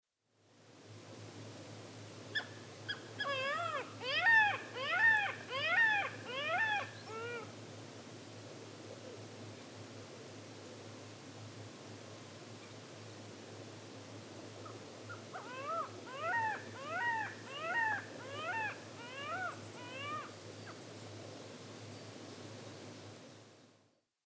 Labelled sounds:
Parasitic Jaeger (Stercorarius parasiticus)
- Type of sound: call
- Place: Röder (Norrskärgården), Blidö, Sweden
- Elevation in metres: 10
- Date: 2016-05-05 08:57
- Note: Pair flying by